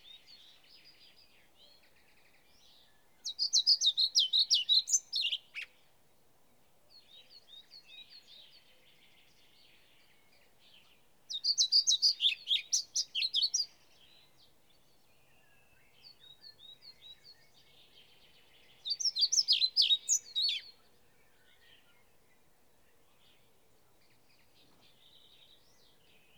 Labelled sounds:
European Pied Flycatcher (Ficedula hypoleuca)
- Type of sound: song